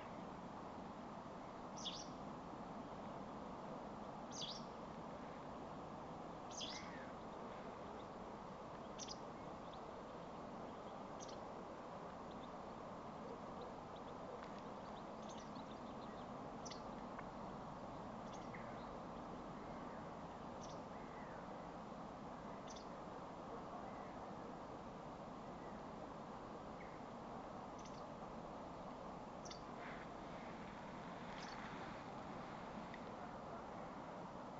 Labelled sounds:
White Wagtail (Motacilla alba)
- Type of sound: call